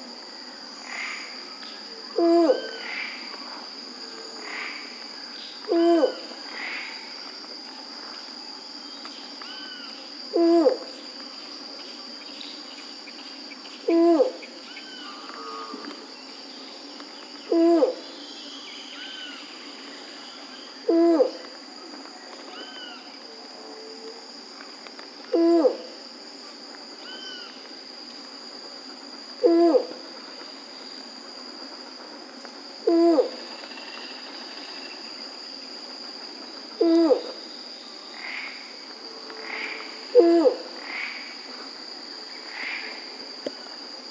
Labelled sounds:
Zigzag Heron (Zebrilus undulatus)
- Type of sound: song